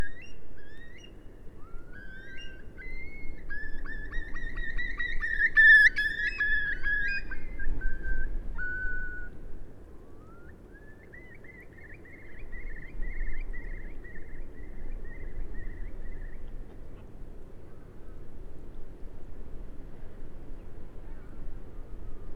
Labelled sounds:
Eurasian Curlew (Numenius arquata)
- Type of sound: call, flight call, song
- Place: Dervaig, Argyll and Bute, United Kingdom
- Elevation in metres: 0
- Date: 2015-04-12 05:19
- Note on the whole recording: Curlew song and calls ... not filtered ... parabolic ... blustery